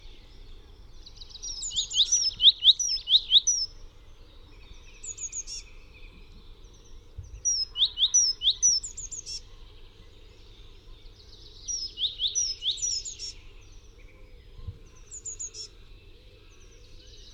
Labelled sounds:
Great Tit (Parus major)
- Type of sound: call
- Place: Ryedale District (near West Lutton), North Yorkshire, England, United Kingdom
- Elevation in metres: 100
- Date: 2009-04-12